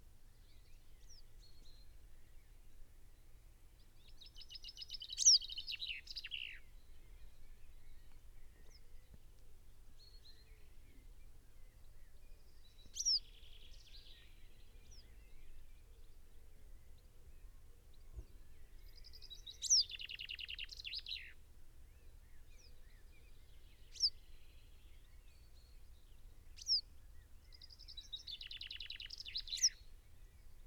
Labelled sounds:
Western Yellow Wagtail (Motacilla flava)
- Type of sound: call